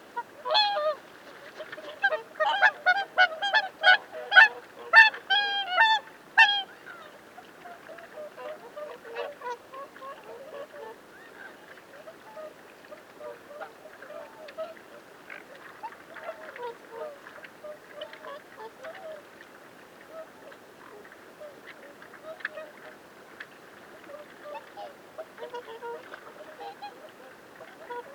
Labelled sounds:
Whooper Swan (Cygnus cygnus)
- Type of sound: call